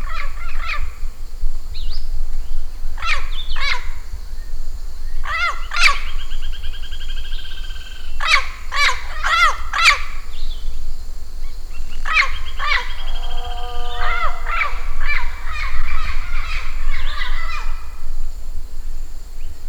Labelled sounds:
Cinereous-breasted Spinetail (Synallaxis hypospodia)
- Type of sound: song